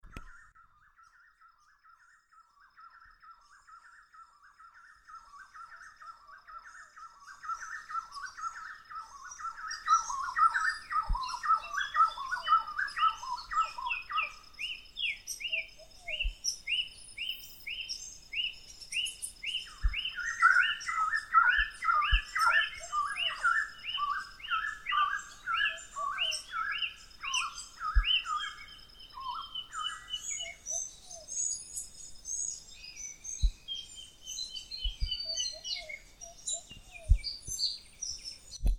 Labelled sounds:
Chestnut Wood Quail (Odontophorus hyperythrus)
- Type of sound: song
- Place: Pueblo Rico Risaralda, Montezuma road, Colombia
- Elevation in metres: 1600
- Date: 2020-02-12 17:00